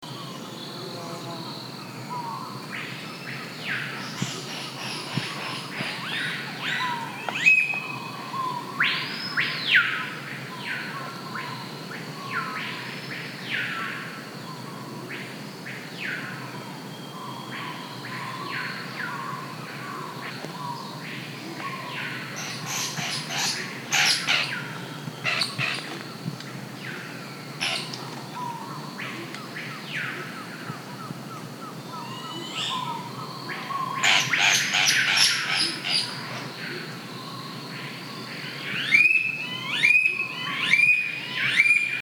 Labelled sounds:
Brigida's Woodcreeper (Hylexetastes brigidai)
- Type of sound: flight call, song
- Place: Parauapebas, Para, Brazil
- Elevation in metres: 440
- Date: 2011-08-27 10:30